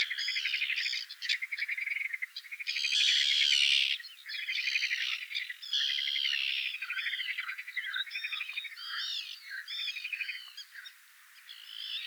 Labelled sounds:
Black-headed Gull (Chroicocephalus ridibundus)
- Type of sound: flight call